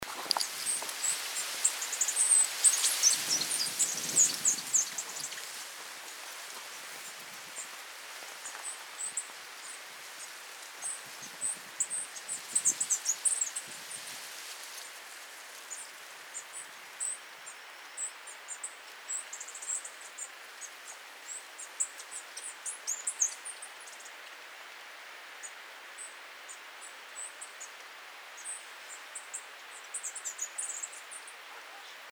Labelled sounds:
White-browed Hemispingus (Kleinothraupis auricularis)
- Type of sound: call
- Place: Cerro Chinguela, W slope, Piura, Peru
- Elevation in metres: 3100
- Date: 2014-06-13 06:30
- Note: Agitated calls in response to playback from a pair (same as in XC183908) that was seen well. Perched up in dense chusqueoid bamboo and low-stature temperate woodland near treeline. The population at this locality is the southern taxon H. (atropileus) auricularis, not the northerly H. a. atropileus, showing that the two do not change over at the Maranon